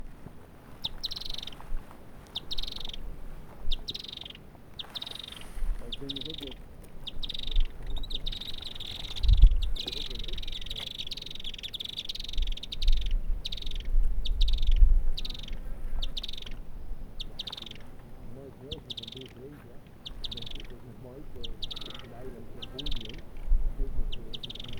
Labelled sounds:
Firewood-gatherer (Anumbius annumbi)
- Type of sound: call
- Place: São Roque de Minas, Minas Gerais, Brazil
- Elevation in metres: 1500
- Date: 2019-10-24 10:13